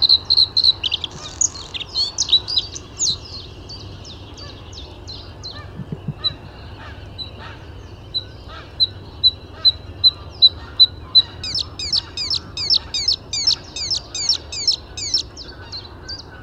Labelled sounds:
Bluethroat (Luscinia svecica)
- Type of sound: song